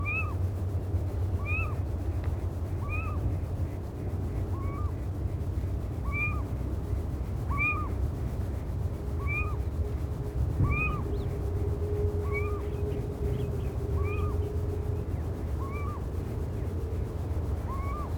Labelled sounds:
Little Owl (Athene noctua)
- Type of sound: call
- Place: Houghton Regis, Central Bedfordshire, England, United Kingdom
- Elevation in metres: 120
- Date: 1993-01-30
- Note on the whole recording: Little owl calls ..? not filtered ... parabolic ... downloaded in mono ... background noise ... recorded early morning